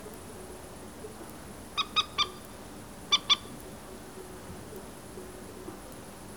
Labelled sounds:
Common Moorhen (Gallinula chloropus)
- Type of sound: nocturnal flight call
- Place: Lasseubetat, Pyrénées-Atlantiques, Nouvelle-Aquitaine, France
- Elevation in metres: 300
- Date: 2023-07-04 02:20